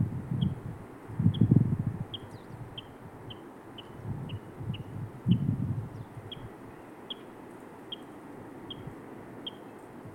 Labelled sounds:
Water Rail (Rallus aquaticus)
- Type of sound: call